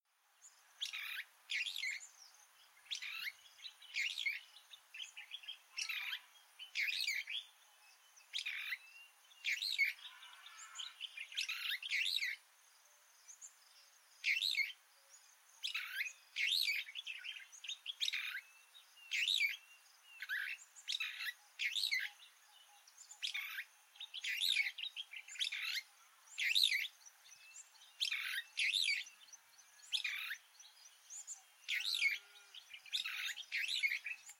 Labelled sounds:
Yellow-billed Shrike (Corvinella corvina)
- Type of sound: song
- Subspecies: corvina
- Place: Diembéring (dunes), Oussouye, Casamance, Senegal
- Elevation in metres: 5
- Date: 2016-10-13 07:30